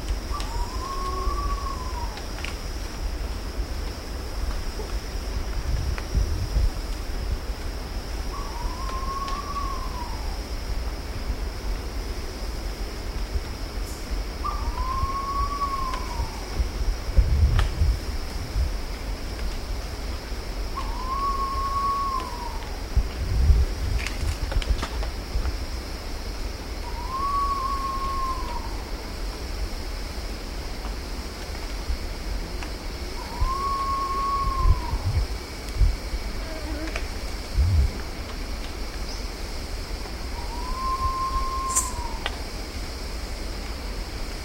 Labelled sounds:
Pheasant Pigeon (Otidiphaps nobilis)
- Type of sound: song